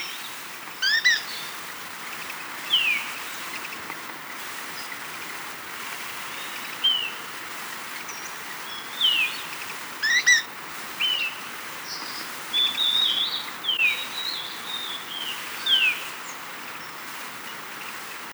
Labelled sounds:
Mouse-colored Tyrannulet (Phaeomyias murina)
- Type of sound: call